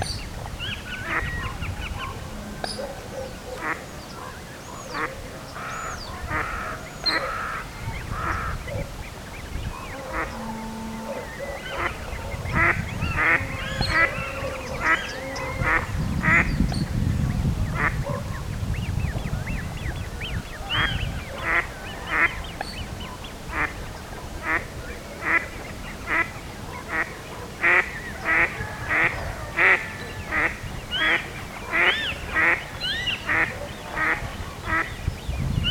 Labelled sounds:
Mallard (Anas platyrhynchos)
- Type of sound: alarm call